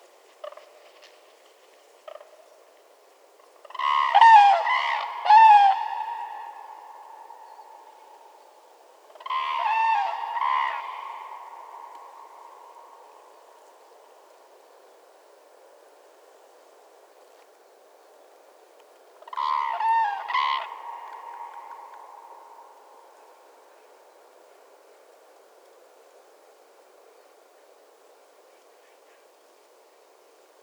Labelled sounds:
Common Crane (Grus grus)
- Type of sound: alarm call, flight call, song
- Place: Włodawa, włodawski, lubelskie, Poland
- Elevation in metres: 170
- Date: 2019-03-19 09:00